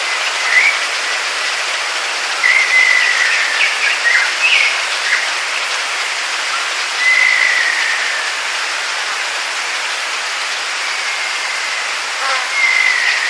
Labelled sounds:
Montezuma Quail (Cyrtonyx montezumae)
- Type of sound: call
- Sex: female, male
- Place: Forest Rd. 42/Cave Creek upstream from SWRS, Chiricahua Mountains, Cochise County, Arizona, United States
- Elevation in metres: 1700
- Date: 2012-06-28 11:00
- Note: Small covey of quail flushed from the creek up to the grassy hillside. Amplification, low and high pass filters used in Audacity. Possible Blue Mockingbird singing between 0:03-0:05